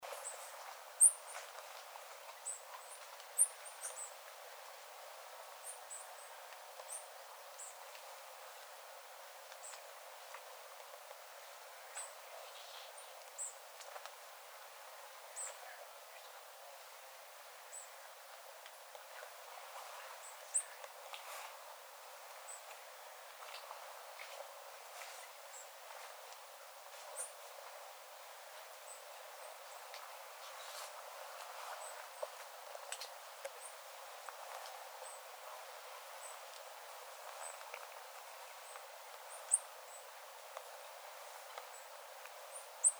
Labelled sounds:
Rufous-browed Hemispingus (Poospiza rufosuperciliaris)
- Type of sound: call, song
- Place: Carpish Tunnel, near Huanuco, Peru
- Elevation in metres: 2750
- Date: 2010-05-26 11:45
- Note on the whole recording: 'Seep' notes and song (after playback of Andrew Spencer's recording of call notes) from one of a small group (2-3 birds) in stunted ridgetop forest above the tunnel